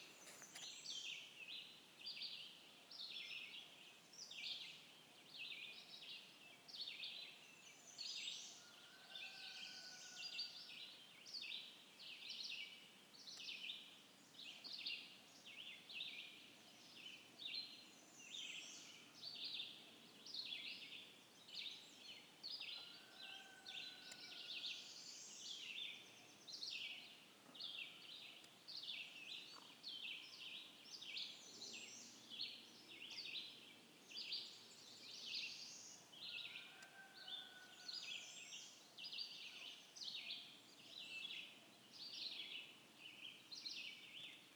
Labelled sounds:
Yellow-billed Cuckoo (Coccyzus americanus)
- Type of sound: call, song
- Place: Trent Lakes (near Harcourt), Peterborough County, Ontario, Canada
- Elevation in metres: 240
- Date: 2018-06-06 08:00
- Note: I apologize for the quality of this recording but it is likely a topic worthy of discussion. If I hear a cuckoo giving single 'cu' notes as in the very background of this recording...is this a sure thing for Yellow-billed Cuckoo? When you look through the xeno-canto database I can only find one recording of Black-billed Cuckoo that is giving single 'cu' notes. The bird sings/calls at 3 to 10 s, 15 to 21 s, 26 to 30 s etc. I am also confused if this is call or song. Merlin app has this as call...but in my head I always had the 'kowlp' call as the call. Thanks for the insight